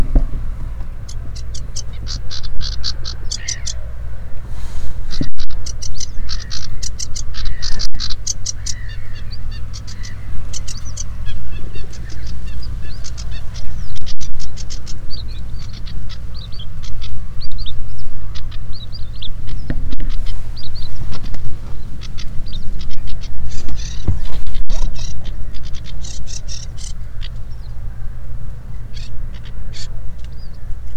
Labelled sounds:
Sedge Warbler (Acrocephalus schoenobaenus)
- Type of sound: song
- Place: Sexbierum, Waadhoeke, Friesland, Netherlands
- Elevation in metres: 0
- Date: 2023-05-02 17:30